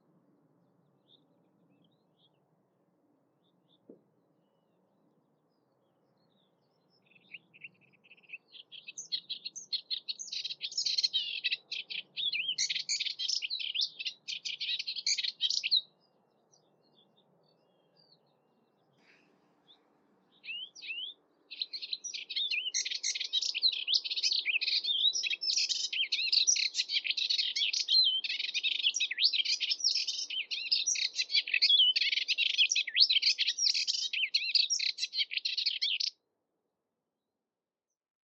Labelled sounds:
Melodious Warbler (Hippolais polyglotta)
- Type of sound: song